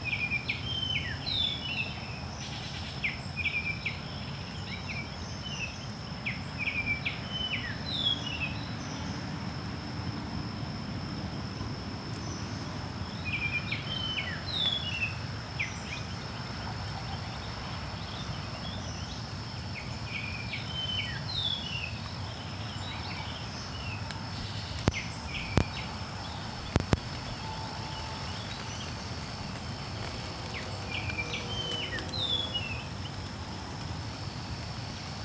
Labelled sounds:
Baltimore Oriole (Icterus galbula)